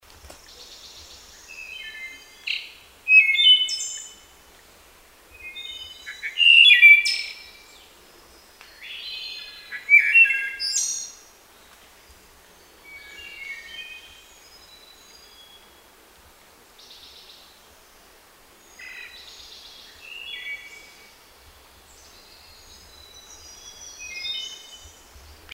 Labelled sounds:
Wood Thrush (Hylocichla mustelina)
- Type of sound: song
- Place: Schoolhouse Gap Trail, Great Smoky Mountains National Park, Tennessee, United States
- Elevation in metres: 500
- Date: 2012-06-03